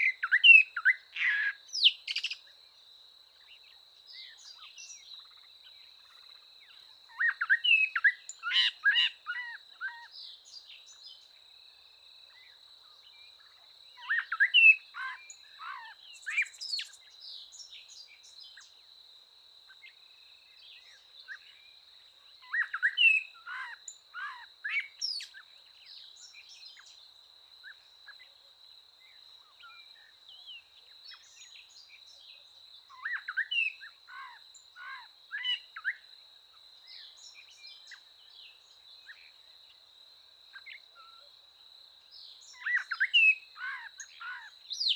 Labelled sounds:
Blue Mockingbird (Melanotis caerulescens)
- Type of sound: song